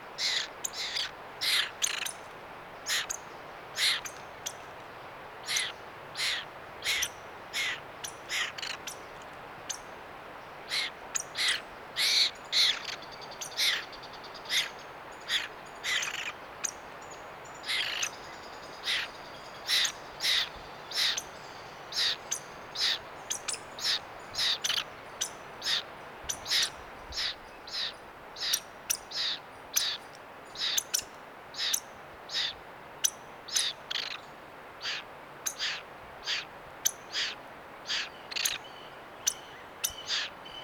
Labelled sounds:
Lewis's Woodpecker (Melanerpes lewis)
- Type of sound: begging call
- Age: adult, juvenile
- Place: Deschutes National Forest (near Bend), Deschutes County, Oregon, United States
- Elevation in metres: 1100
- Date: 2014-07-14 06:55
- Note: This was a large chick in a nesting cavity in an aspen, often peeping out, about to fledge, but still begging for food from an adult which was making squeaky contact notes nearby. The adult was seemingly encouraging the chick to leave the cavity by refusing to feed it. Recording not modified in anyway